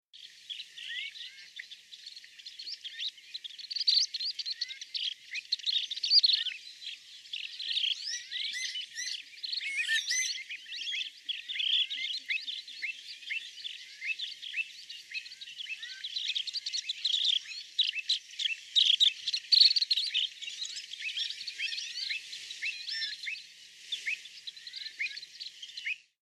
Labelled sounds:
Curlew Sandpiper (Calidris ferruginea)
- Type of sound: call
- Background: Kluut)
- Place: Lauwersmeer, Friesland, Netherlands
- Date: 2008-05-11 08:10
- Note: Five birds in flight